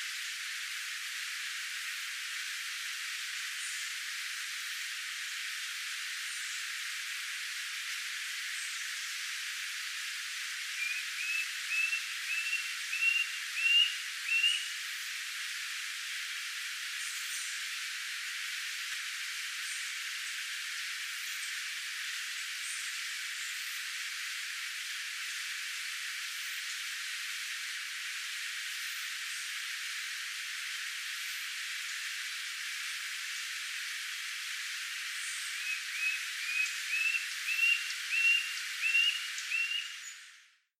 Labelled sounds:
Coppery-chested Jacamar (Galbula pastazae)
- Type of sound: song